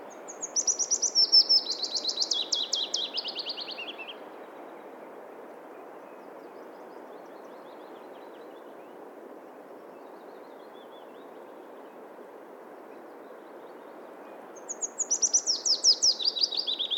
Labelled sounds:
Willow Warbler (Phylloscopus trochilus)
- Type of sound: song